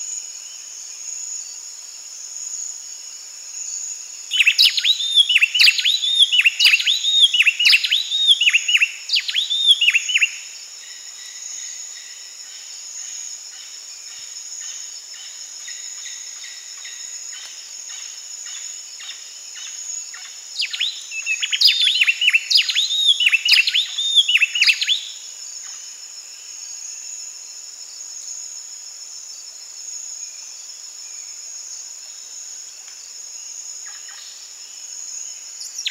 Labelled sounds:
Bay Wren (Cantorchilus nigricapillus)